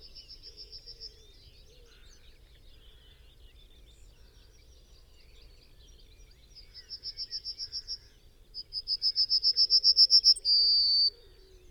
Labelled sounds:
Yellowhammer (Emberiza citrinella)
- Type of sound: song